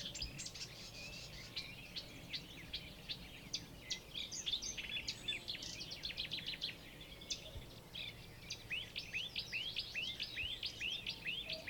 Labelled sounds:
Marsh Warbler (Acrocephalus palustris)
- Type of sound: song